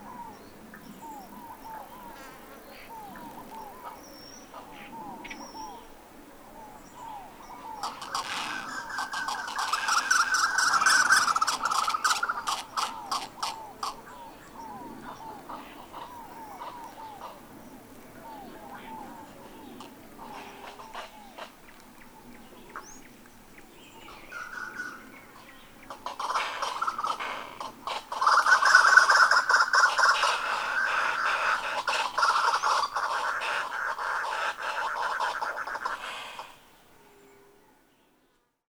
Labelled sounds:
Greater Ani (Crotophaga major)
- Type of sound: canto